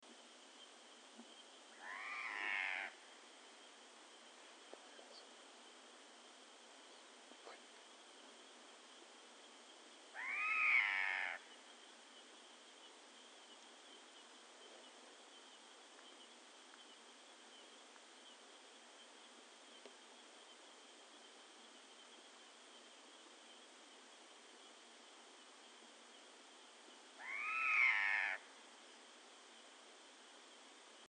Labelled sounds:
Rusty-barred Owl (Strix hylophila)
- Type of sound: call
- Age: juvenile
- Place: Parna Caparaó, Alto Caparaó, Minas Gerais, Brazil
- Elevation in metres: 1550
- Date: 2014-07-03 19:30
- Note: Vocalization of a juvenile attracted with Playback. The playback attracted the juvenile and soon after the adult. Next to Macieira shelter